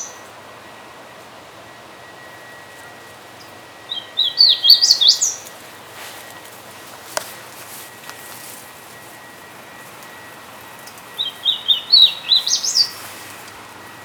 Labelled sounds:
Hooded Warbler (Setophaga citrina)
- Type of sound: song